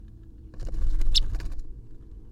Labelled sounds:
Mangrove Warbler (Setophaga petechia)
- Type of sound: call
- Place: Topolobampo, Ahome, Sinaloa, Mexico
- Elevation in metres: 0
- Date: 2020-01-08 09:00
- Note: bird calling in studio